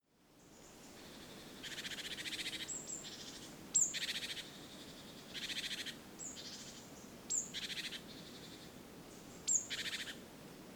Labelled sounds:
Great Tit (Parus major)
- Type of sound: call
- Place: Gmina Wyry (near Wyry), Powiat mikołowski, Śląskie, Poland
- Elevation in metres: 260
- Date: 2020-09-03 09:40
- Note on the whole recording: Mixed forest, MKE 600, ZOOM H5